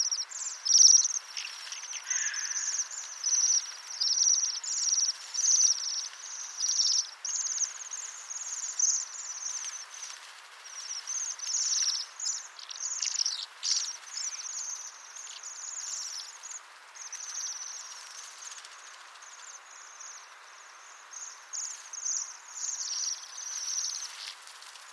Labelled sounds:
Bohemian Waxwing (Bombycilla garrulus)